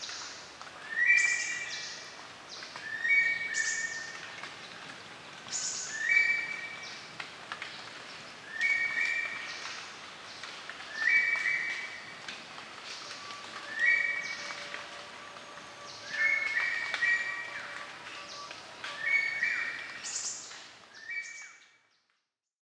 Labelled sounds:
Changeable Hawk-Eagle (Nisaetus cirrhatus)
- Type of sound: call